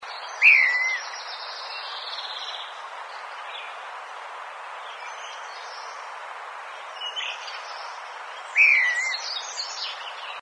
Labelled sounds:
Chilean Elaenia (Elaenia chilensis)
- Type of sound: Call
- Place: Alarachi, Tarija, Bolivia
- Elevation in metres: 1850
- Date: 2004-06-09 7:24